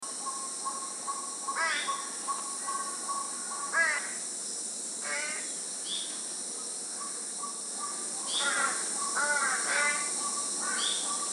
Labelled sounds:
Large-billed Crow (Corvus macrorhynchos)
- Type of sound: call
- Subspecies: connectens
- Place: Ishigaki, Okinawa Prefecture, Japan
- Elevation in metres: 90
- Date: 2013-06-12 09:09
- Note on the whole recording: The Large-billed Crows on Ishigaki are supposedly different to others treated within subsp connectens, though the differences, if any, appear to be minor (or at least not obvious). [The second half of this track is the best quality]